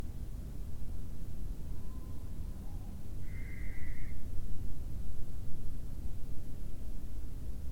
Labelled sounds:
Western Barn Owl (Tyto alba)
- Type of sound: call, flight call, nocturnal flight call
- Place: Great Britain (near Skelmanthorpe), West Yorkshire, England, United Kingdom
- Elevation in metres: 160
- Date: 2021-04-03 22:49